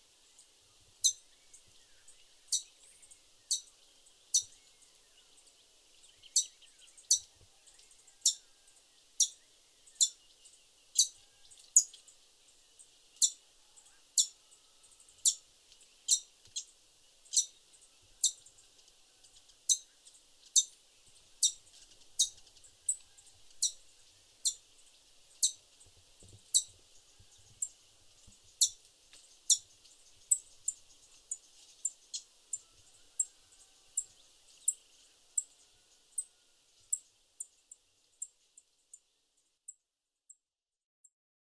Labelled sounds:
Prevost's Ground Sparrow (Melozone biarcuata)
- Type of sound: call